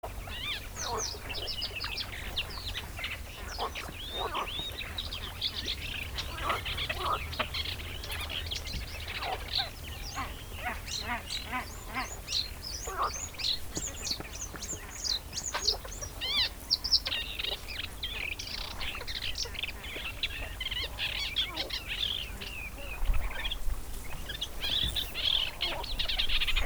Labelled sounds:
Paddyfield Warbler (Acrocephalus agricola)
- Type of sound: song
- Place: Abzelilovskiy rayon, Respublika Bashkortostan, Russian Federation
- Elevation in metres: 400
- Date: 2016-05-06 09:00